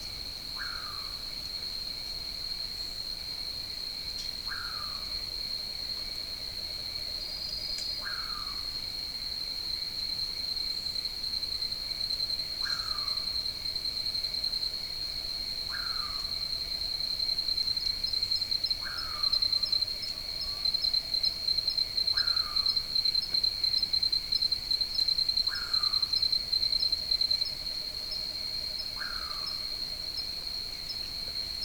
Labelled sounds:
Ocellated Poorwill (Nyctiphrynus ocellatus)
- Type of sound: song